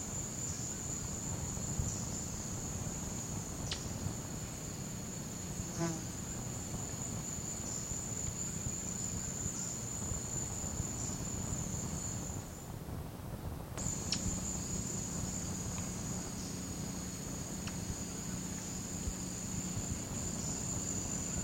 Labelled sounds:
Fiery Topaz (Topaza pyra)
- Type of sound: Tsick notes